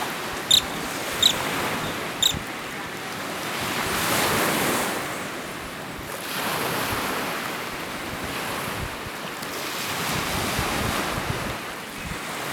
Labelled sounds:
New Zealand Plover (Charadrius obscurus)
- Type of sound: alarm call
- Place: Whangaparaoa, Auckland, Auckland, New Zealand
- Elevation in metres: 10
- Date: 2015-12-18 11:00
- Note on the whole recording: A parent which was calling to its chick. The other parent was busy with chasing away a red-billed gull